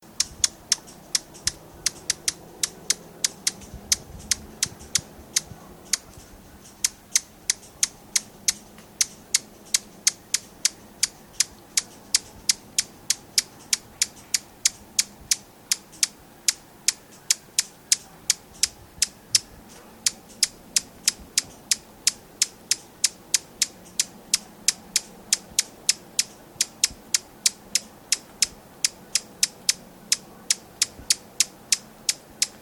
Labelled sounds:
Violet-crowned Hummingbird (Leucolia violiceps)
- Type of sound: call
- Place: Sonora, Mexico
- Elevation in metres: 550
- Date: 2012-12-17 06:30
- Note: Bird vocalizing at dawn